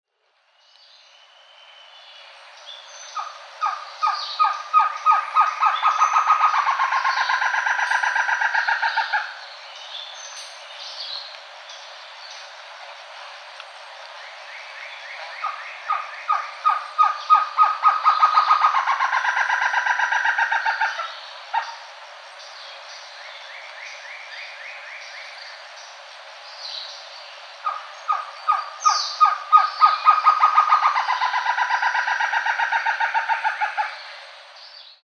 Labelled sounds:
Baird's Trogon (Trogon bairdii)
- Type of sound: song
- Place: Puntarenas, Costa Rica
- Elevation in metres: 30
- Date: 2023-05-26 09:30